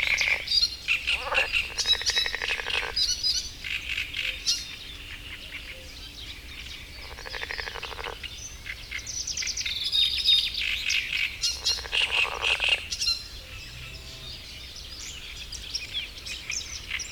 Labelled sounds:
Marsh Frog (Pelophylax ridibundus)
- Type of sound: advertisement call